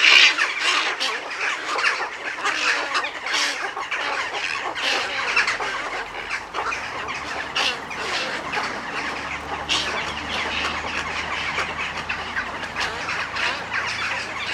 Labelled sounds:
Western Cattle Egret (Bubulcus ibis)